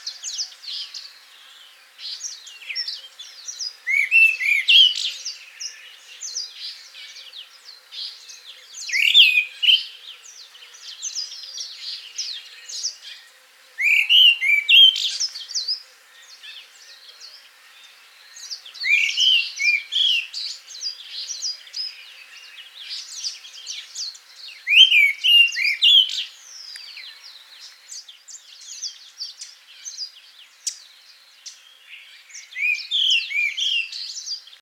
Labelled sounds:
Olive Thrush (Turdus olivaceus)
- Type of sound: song